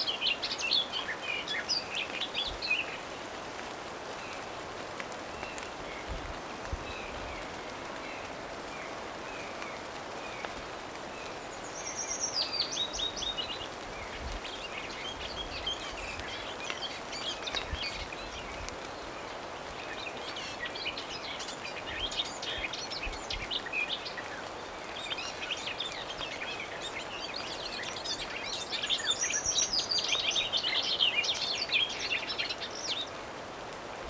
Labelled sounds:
Garden Warbler (Sylvia borin)
- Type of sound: song